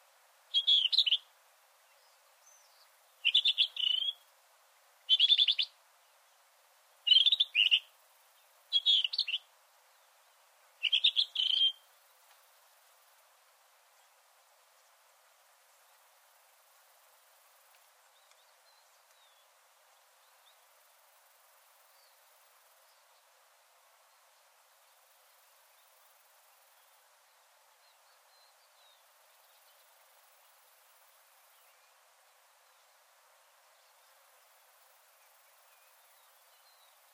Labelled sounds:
Rufous-tailed Scrub Robin (Cercotrichas galactotes)